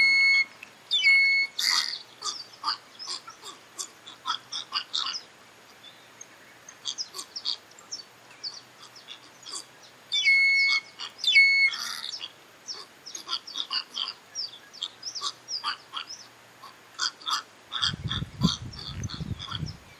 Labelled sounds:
Whistling Heron (Syrigma sibilatrix)